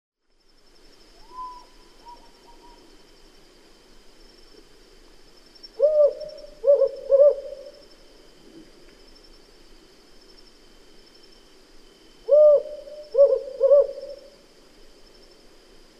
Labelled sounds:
Desert Owl (Strix hadorami)
- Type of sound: duet, song
- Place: Salalah, Dhofar Governorate, Oman
- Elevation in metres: 0
- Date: 2023-01-26 18:30
- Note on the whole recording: Male and female. Exact location not disclosed